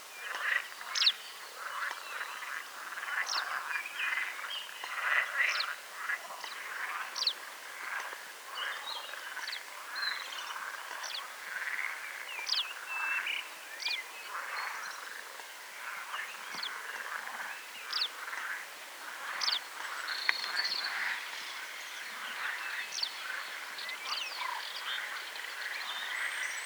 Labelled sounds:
Tawny Pipit (Anthus campestris)